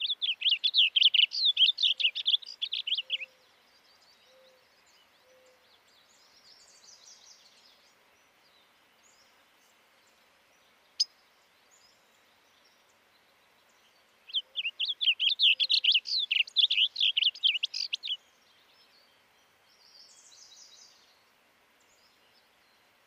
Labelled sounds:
Blue Grosbeak (Passerina caerulea)